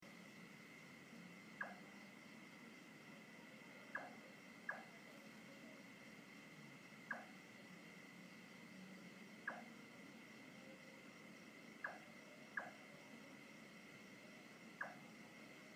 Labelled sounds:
Large-tailed Nightjar (Caprimulgus macrurus)
- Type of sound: call
- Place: Tambon Ki Lek, Amphoe Mae Rim, Chang Wat Chiang Mai, Thailand
- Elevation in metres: 320
- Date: 2016-01-23 23:00
- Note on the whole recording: The bird was in canopy in a Longan grove adjacent to my home....approx. 10-12m. away from the house. I think it may be the Long-tailed Nightjar, Caprimulgus macrurus, but I have no experience hearing them. I think I may have been hearing it, much subdued from inside the house, for some time before realizing that it must be a bird and not a human-generated sound at that hour in our quite quiet surroundings. After making the recording with my iPhone voice memo app, the sound continued until about 23:30